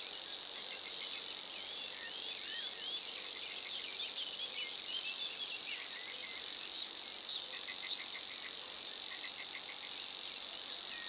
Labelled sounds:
Savi's Warbler (Locustella luscinioides)